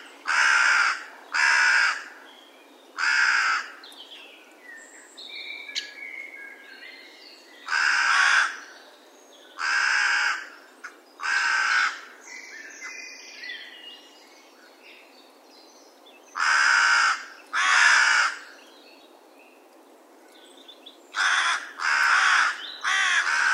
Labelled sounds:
Carrion Crow (Corvus corone)
- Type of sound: call